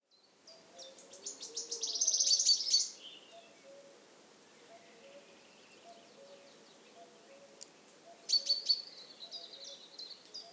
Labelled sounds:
Wood Warbler (Phylloscopus sibilatrix)
- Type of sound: song
- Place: Milhars, Tarn, Occitanie, France
- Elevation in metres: 380
- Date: 2021-04-25 07:50